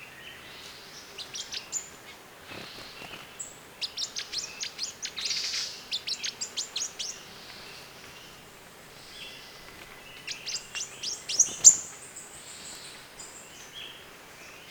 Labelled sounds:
Crimson Sunbird (Aethopyga siparaja)